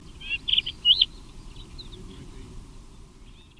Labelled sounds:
Asian Crimson-winged Finch (Rhodopechys sanguineus)
- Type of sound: song
- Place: Demirkazık, Çamardı, Nigde, Turkey
- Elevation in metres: 1600
- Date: 2007-05-23 07:00